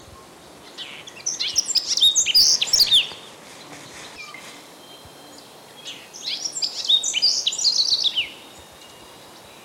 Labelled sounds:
House Wren (Troglodytes aedon)
- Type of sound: song
- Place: Floripondio road, Volcan de Nieve, Jalisco, Mexico
- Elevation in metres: 2400
- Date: 2002-03-25 09:00
- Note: ID certainty 90%. (Archiv. tape 141 side B track 2 seq. B)